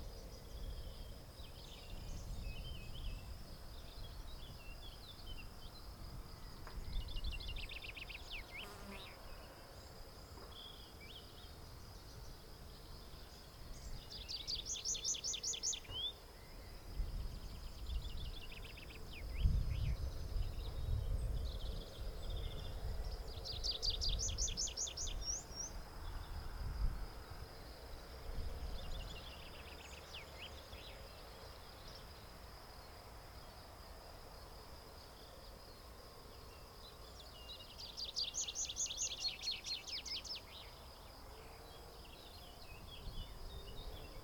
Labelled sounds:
Tree Pipit (Anthus trivialis)
- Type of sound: song